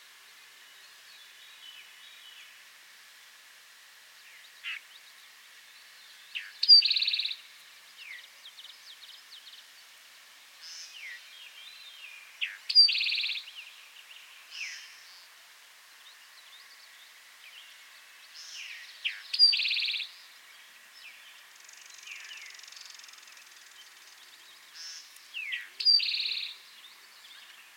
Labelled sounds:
Eastern Towhee (Pipilo erythrophthalmus)